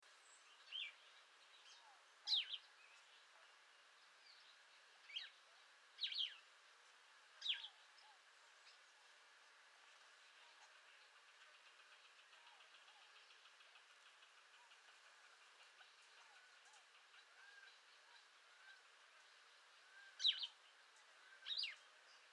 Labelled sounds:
Plumbeous Vireo (Vireo plumbeus)
- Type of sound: song
- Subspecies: plumbeus
- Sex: male
- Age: adult
- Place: Portal, Arizona, United States
- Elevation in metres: 1400
- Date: 2022-09-16 09:28
- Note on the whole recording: song of migrant, singing while foraging in an elm tree